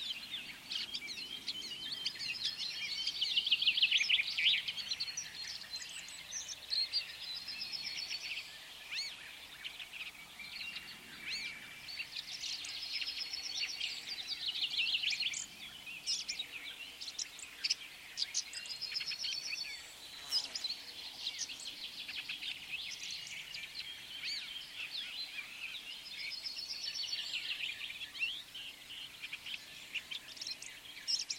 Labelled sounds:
Red-backed Shrike (Lanius collurio)